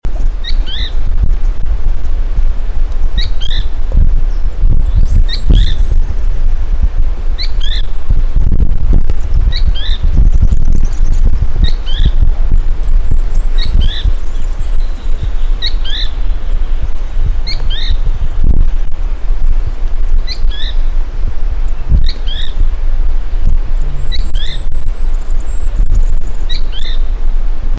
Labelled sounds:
Azara's Spinetail (Synallaxis azarae)
- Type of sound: song
- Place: Andamarca, Junin, Peru
- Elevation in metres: 3340
- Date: 2006-10-08 8:20